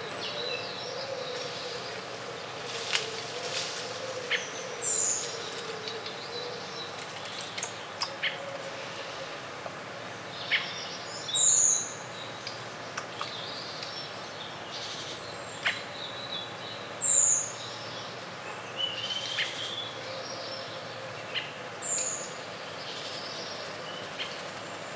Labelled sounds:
Redwing (Turdus iliacus)
- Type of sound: call